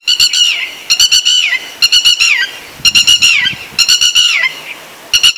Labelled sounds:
Red-wattled Lapwing (Vanellus indicus)
- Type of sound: alarm call, call, flight call
- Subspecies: indicus
- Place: Navi Mumbai, Raigad, Maharashtra, India
- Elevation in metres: 0
- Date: 2016-05-11 14:00